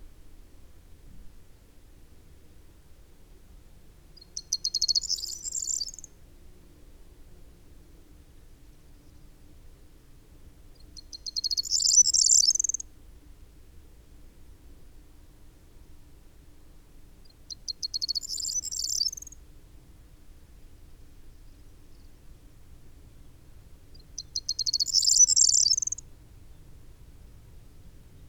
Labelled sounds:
Corn Bunting (Emberiza calandra)